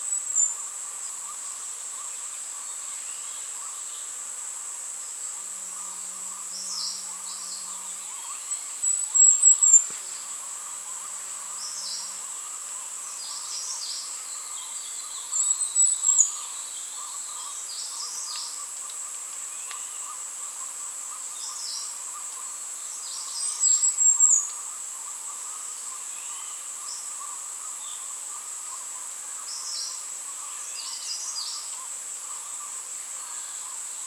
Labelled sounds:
Chestnut-crowned Warbler (Phylloscopus castaniceps)
- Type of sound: song